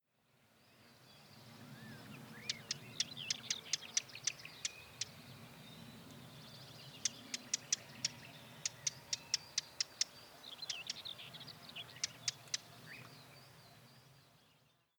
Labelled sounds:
Eastern Subalpine Warbler (Curruca cantillans)
- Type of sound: call
- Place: Saint-Vallier-de-Thiey, Alpes-Maritimes, Provence-Alpes-Côte d'Azur, France
- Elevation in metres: 950
- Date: 2015-05-09 11:00